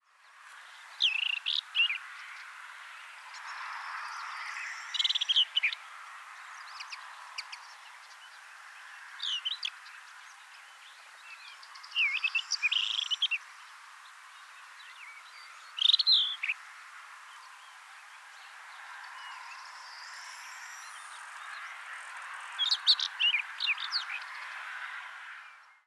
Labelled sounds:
Rufous-tailed Scrub Robin (Cercotrichas galactotes)
- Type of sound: song
- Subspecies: galactotes
- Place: Ghezala, Bizerte, Tunisia
- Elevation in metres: 260
- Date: 2015-05-12 16:30
- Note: High-pass filtered (1500Hz, 24dB)